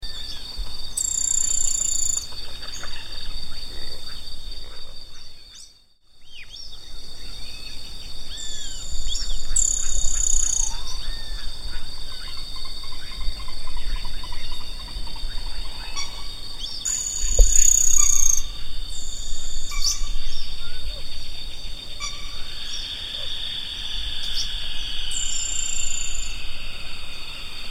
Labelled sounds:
White-barred Piculet (Picumnus cirratus)
- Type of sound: song
- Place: Reserva Ecológica de Guapi Açu (REGUA), RJ, Brazil
- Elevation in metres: 30
- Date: 2014-08-15 07:20